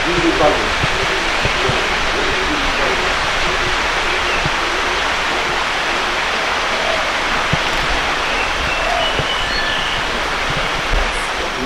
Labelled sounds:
Gilded Barbet (Capito auratus)
- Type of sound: song
- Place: Cordillera Escalera, San Martin, Peru
- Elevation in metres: 1100
- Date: 2014-05-19 08:30